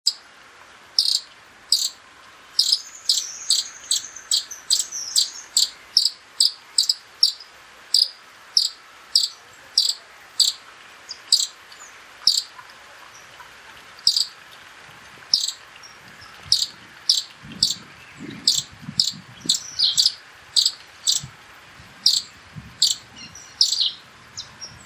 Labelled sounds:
Common Tody-Flycatcher (Todirostrum cinereum)
- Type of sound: song
- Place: Setor Samambaia, mata seca, perto da UFG-Agronomia, Goiânia-Goiás, Brazil
- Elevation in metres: 750
- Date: 2017-11-29 15:48